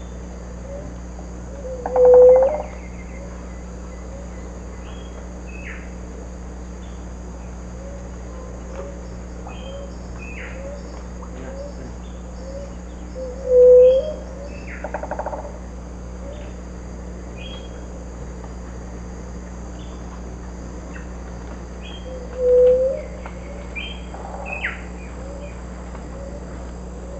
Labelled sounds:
Grey-fronted Dove (Leptotila rufaxilla)
- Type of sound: song